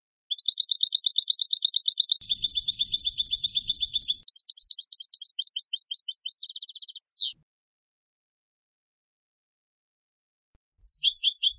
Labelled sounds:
European Goldfinch (Carduelis carduelis)
- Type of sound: song